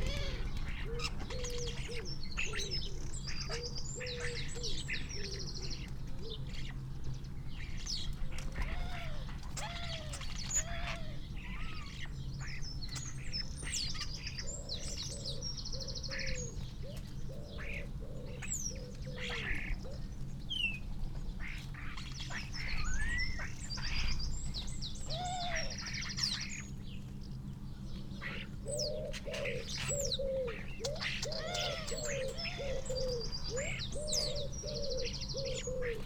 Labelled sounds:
Common Starling (Sturnus vulgaris)